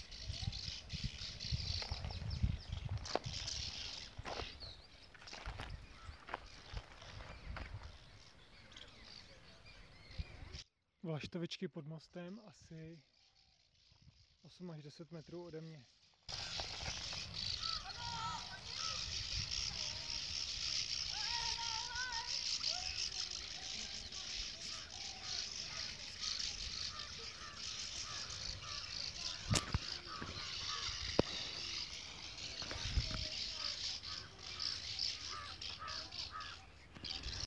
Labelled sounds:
Streak-throated Swallow (Petrochelidon fluvicola)